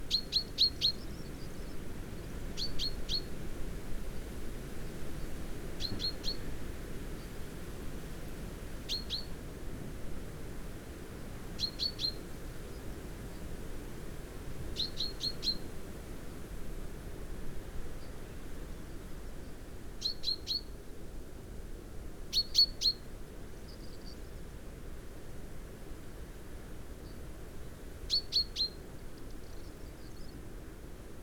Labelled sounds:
Common Chaffinch (Fringilla coelebs)
- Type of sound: call
- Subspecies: coelebs
- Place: Great Britain (near Helperthorpe), North Yorkshire, England, United Kingdom
- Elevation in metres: 80
- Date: 2019-02-18 06:51